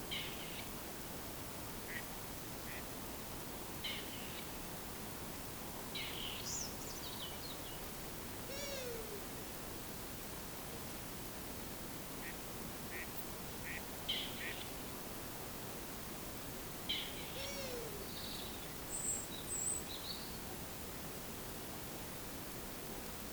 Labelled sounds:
Grey Partridge (Perdix perdix)
- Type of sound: call, song
- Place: Chavenay, Yvelines, Île-de-France, France
- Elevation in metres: 80
- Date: 2020-04-04 03:00